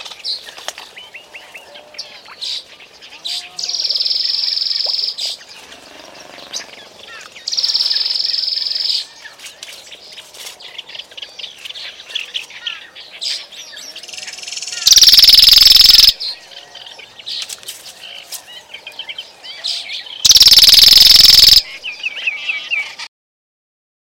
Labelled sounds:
Namaqua Warbler (Phragmacia substriata)
- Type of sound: song